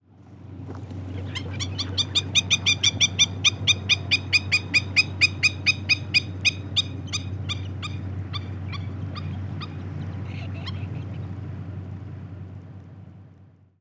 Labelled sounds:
Black-necked Stilt (Himantopus mexicanus)
- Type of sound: alarm call, call, flight call
- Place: Sonny Bono Salton Sea National Wildlife Refuge, near Calipatria, Imperial County, California, United States
- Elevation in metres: -70
- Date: 2017-02-15 14:34